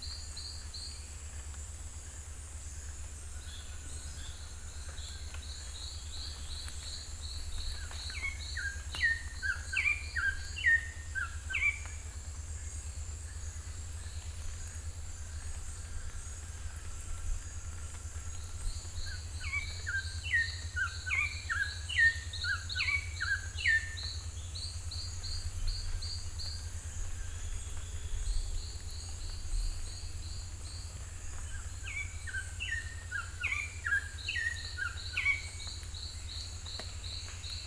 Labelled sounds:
Red-throated Ant Tanager (Habia fuscicauda)
- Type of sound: song